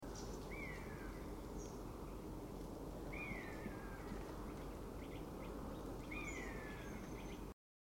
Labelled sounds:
Common Buzzard (Buteo buteo)
- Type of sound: flight call
- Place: Le Montellier, Ain, Auvergne-Rhône-Alpes, France
- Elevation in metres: 280
- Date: 2018-12-28 08:30